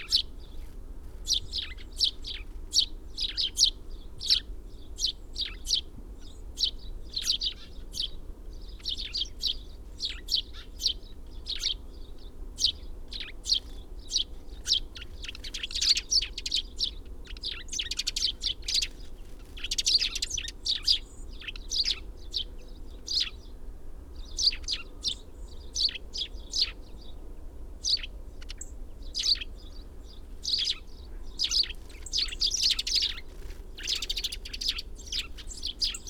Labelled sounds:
Eurasian Tree Sparrow (Passer montanus)
- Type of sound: call